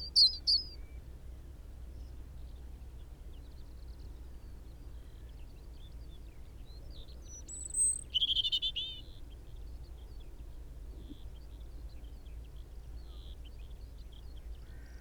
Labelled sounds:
European Robin (Erithacus rubecula)
- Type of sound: song